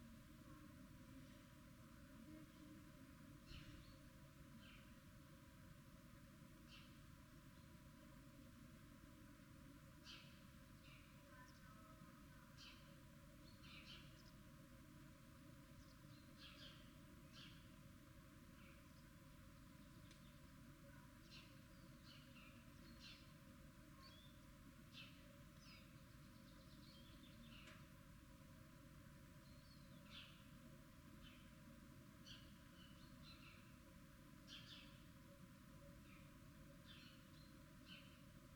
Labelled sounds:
House Sparrow (Passer domesticus)